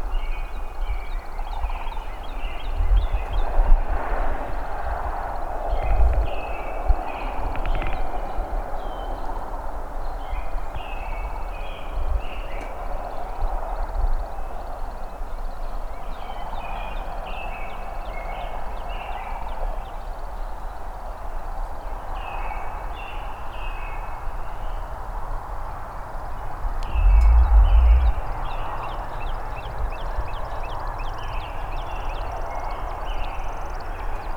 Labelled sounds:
American Woodcock (Scolopax minor)